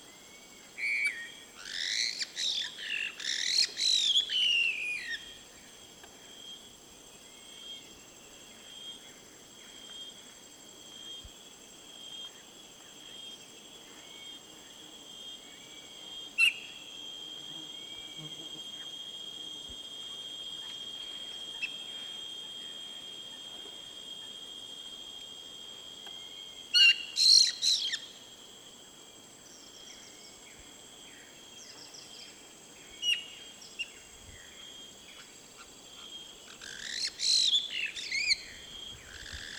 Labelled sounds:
White-bellied Parrot (Pionites leucogaster)
- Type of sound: call
- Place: Cristalino Jungle Lodge, MT, Brazil
- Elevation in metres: 260
- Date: 2013-09-17 07:00
- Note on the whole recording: Calling from exposed snag